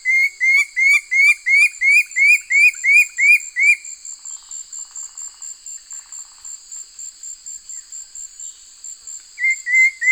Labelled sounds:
Fulvous Antshrike (Frederickena fulva)
- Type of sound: song